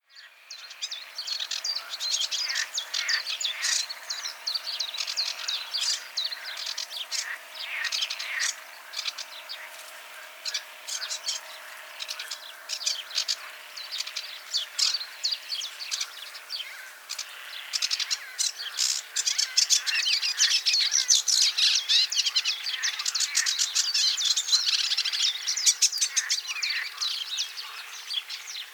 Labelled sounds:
Sedge Warbler (Acrocephalus schoenobaenus)
- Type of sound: song
- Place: Sentina Natural Regional Reserve, San Benedetto del Tronto, AP, Italy
- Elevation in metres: 0
- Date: 2017-03-25 11:30
- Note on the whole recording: On passage, just arrived and singing from a reed bed